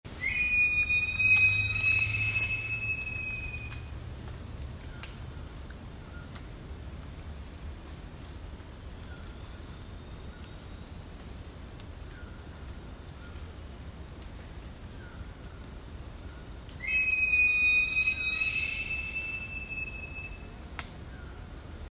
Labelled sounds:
Great Black Hawk (Buteogallus urubitinga)
- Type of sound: song
- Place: Teleférico, Rain Forest, Pococí, Limón Province, Costa Rica
- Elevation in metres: 420
- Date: 2017-11-25 09:30
- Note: Estaba al parecer alimentndose en el suelo. Luego se perchó en una árbol y empezo a cantar